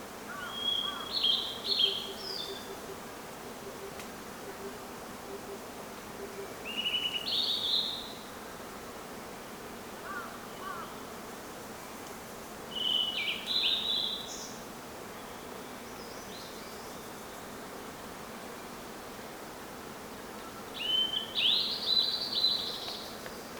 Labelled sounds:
Yellow-rumped Flycatcher (Ficedula zanthopygia)
- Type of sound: song